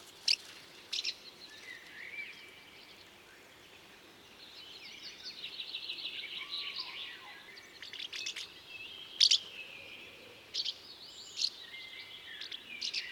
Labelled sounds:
Common House Martin (Delichon urbicum)
- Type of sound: call